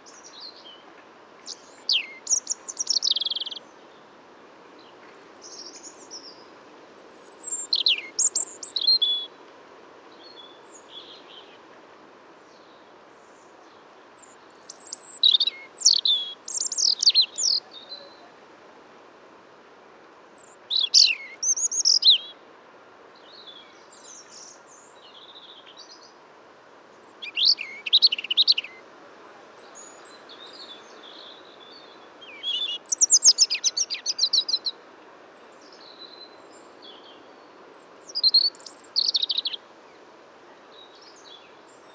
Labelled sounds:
European Robin (Erithacus rubecula)
- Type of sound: song